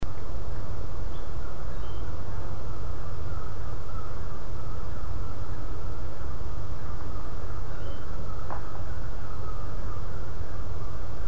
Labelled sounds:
Black Tinamou (Tinamus osgoodi)
- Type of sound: song
- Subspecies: hershkovitzi
- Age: adult
- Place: Pico Relampago, Colombia
- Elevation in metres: 1300
- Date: 2021-01-28 10:00
- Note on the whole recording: Grabación realizada mediante SoundMeter SM4